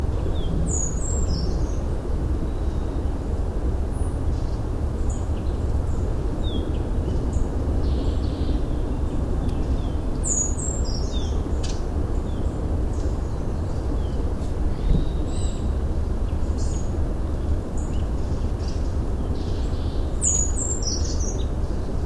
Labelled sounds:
Brown Creeper (Certhia americana)
- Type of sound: song
- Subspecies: alticola
- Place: Mex DF entrance Desierto de los Leones, Mexico
- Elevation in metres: 2900
- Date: 2015-11-21 10:30